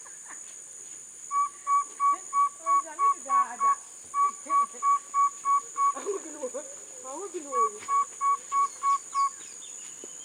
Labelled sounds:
White-spotted Flufftail (Sarothrura pulchra)
- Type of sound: song